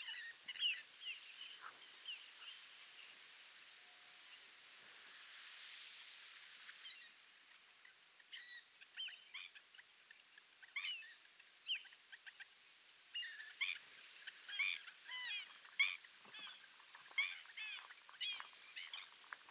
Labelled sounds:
Black-winged Stilt (Himantopus himantopus)
- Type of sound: call